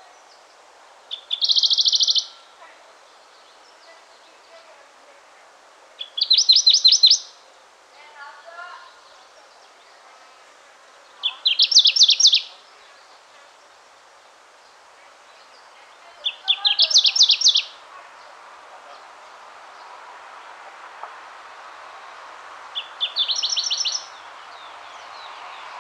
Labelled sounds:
Grey-crowned Warbler (Phylloscopus tephrocephalus)
- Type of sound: song